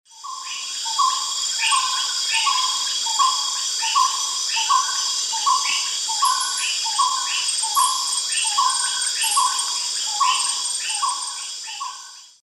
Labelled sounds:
Marbled Wood Quail (Odontophorus gujanensis)
- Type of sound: song
- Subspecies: buckleyi
- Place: Sucumbíos: 'Sacha Lodge', n bank Río Napo, Ecuador
- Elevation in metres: 220
- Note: Moore et al. 2013: Bird Sounds of Ecuador DVD At dusk